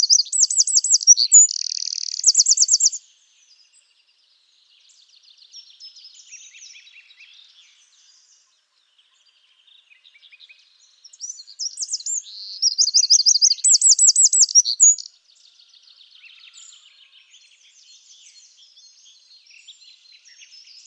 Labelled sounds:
Eurasian Wren (Troglodytes troglodytes)
- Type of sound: song